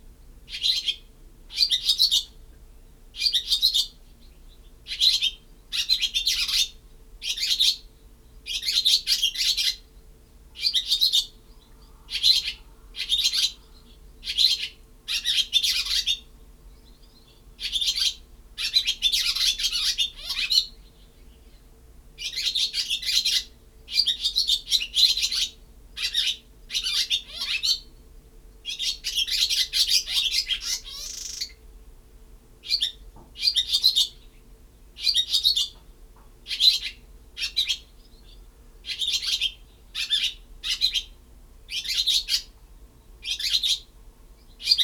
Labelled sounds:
Barn Swallow (Hirundo rustica)
- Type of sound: call